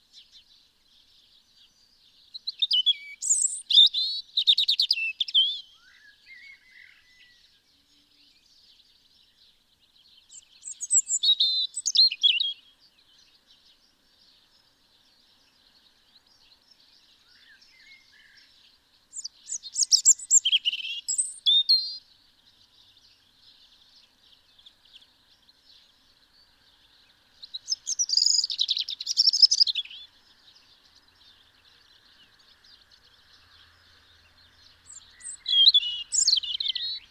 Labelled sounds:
European Robin (Erithacus rubecula)
- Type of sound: song
- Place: Vierville, Manche, Normandie, France
- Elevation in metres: 10
- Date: 2019-04-24 15:00